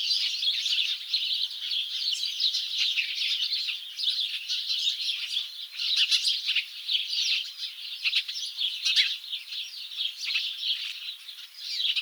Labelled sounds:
House Sparrow (Passer domesticus)